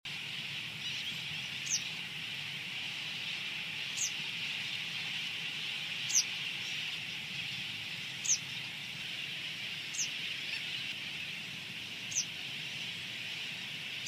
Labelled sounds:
Eastern Yellow Wagtail (Motacilla tschutschensis)
- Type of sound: call, flight call
- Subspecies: taivana
- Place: West Island (Ashmore Reef), Australia
- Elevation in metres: 0
- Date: 2016-11-08 06:40
- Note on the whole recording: Presumed race taivana based on yellowish supercilium and brown ear coverts and crown. Calling while stationary, before taking flight at 0:51. Recorded with iPhone 5s. Likely a migrating bird, en route to north-western Australia. Quite a lot of the silent intervals between calls cut out, to reduce occasional noise interference, and reduce recording length, so some of the gaps between calls are modified quite a lot. Sooty Tern noise reduced in Audacity a little, and recording amplified to -6 dB